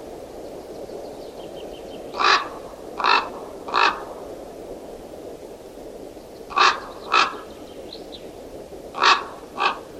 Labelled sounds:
Northern Raven (Corvus corax)
- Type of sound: call